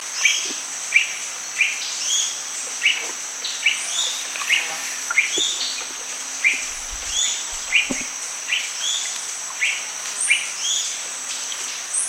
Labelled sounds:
Cinereous Antshrike (Thamnomanes caesius)
- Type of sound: call
- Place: Montsinéry-Tonnegrande, Rivière des Cascades, French Guiana
- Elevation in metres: 10
- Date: 2018-10-28 08:30